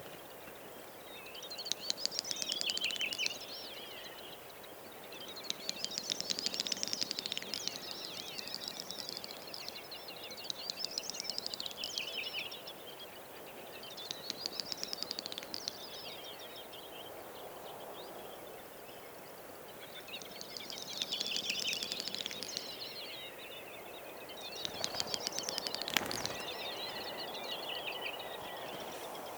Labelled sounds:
Great Snipe (Gallinago media)
- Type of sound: lekking display male